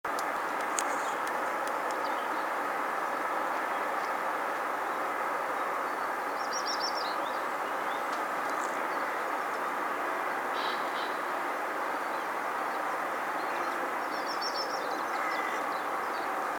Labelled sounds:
Common Reed Bunting (Emberiza schoeniclus)
- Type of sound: song
- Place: Uitkijktoren Dijlevallei (near Oud-Heverlee), Vlaams-Brabant, Vlaanderen, Belgium
- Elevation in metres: 20
- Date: 2019-03-21 16:42